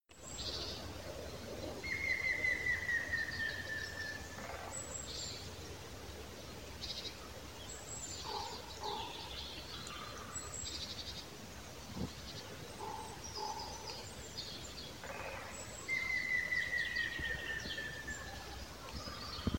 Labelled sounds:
Grey-headed Woodpecker (Picus canus)
- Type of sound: song
- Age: adult
- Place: Vrhovina, Općina Garčin, Brodsko-posavska županija, Croatia
- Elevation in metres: 160
- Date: 2021-02-23 08:30